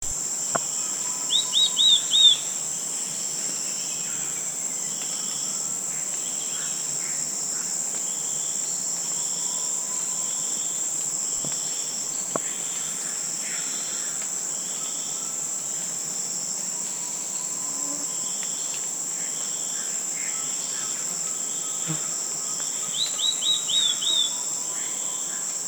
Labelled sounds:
Rose-breasted Chat (Granatellus pelzelni)
- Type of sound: song
- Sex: male
- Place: Cujubim, Rondônia, Brazil
- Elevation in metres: 110
- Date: 2014-11-12 06:30
- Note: FCF1162 - Fonoteca Casa da Floresta